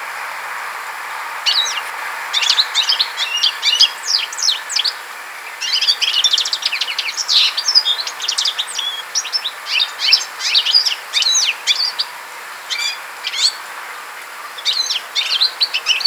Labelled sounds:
European Goldfinch (Carduelis carduelis)